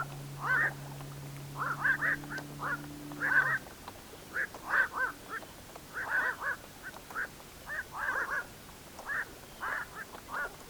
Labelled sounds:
Black-crowned Night Heron (Nycticorax nycticorax)
- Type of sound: nocturnal flight call